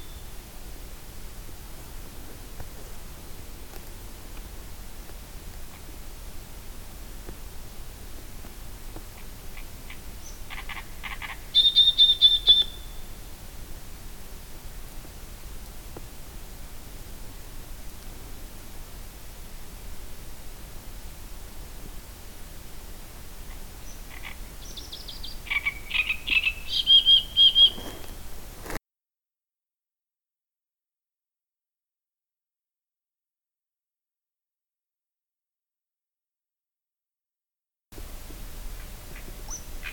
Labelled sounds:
Great Reed Warbler (Acrocephalus arundinaceus)
- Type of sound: song